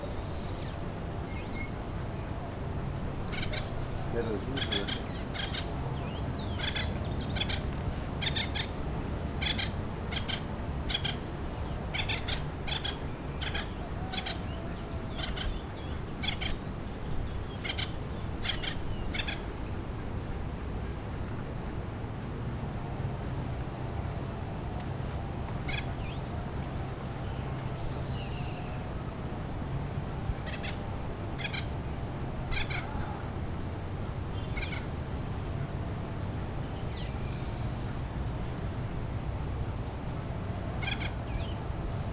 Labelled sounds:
Acorn Woodpecker (Melanerpes formicivorus)
- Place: Villa del Sol - el solar para observación aves, Villamaría, Caldas, Colombia
- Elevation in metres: 1400
- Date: 2021-01-09 09:00